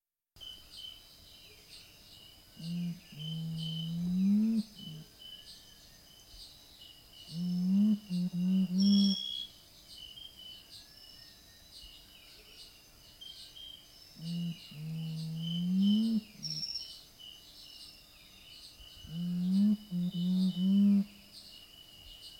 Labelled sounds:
Crestless Curassow (Mitu tomentosum)
- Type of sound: song
- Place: PNN Chiribiquete, Solano, Caquetá, Colombia
- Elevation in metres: 350
- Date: 2000-01-01